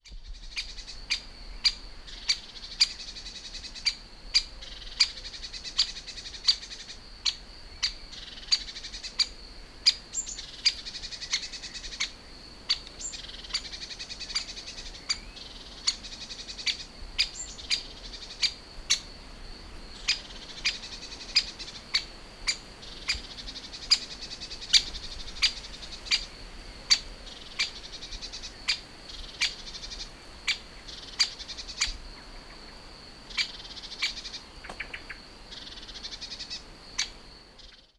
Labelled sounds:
Great Spotted Woodpecker (Dendrocopos major)
- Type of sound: alarm call
- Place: Cordes-sur-Ciel, Tarn, Occitanie, France
- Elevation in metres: 200
- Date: 2017-05-20 20:10
- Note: Same bird as XC391661